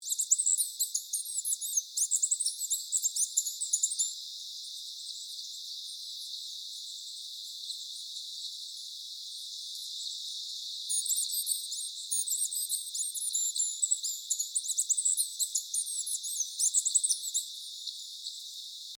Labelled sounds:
Bee Hummingbird (Mellisuga helenae)
- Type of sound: call, song
- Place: Bermejas, E of Playa Giron, Cienfuegos, Cuba
- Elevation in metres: 10
- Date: 2015-01-01 08:37
- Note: In flowering bushes/trees and non-flowering trees adjacent in 'hedgerow' bordered on one side by field, and other by small dirt road, in midst of farmland, approx. 500m on other side of road from Bermejas Reserve. Mixed group of 6, females/males, juveniles/adults, though no full adult males; group active and interacting with each other. Recording filtered to remove very high and low frequency noise, particularly road noise